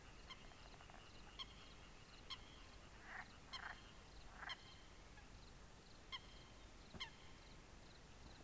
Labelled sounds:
Eurasian Coot (Fulica atra)
- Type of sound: call
- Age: adult
- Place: Saint-Quentin-en-Tourmont, Somme, Hauts-de-France, France
- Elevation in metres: 10
- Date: 2021-06-27 22:50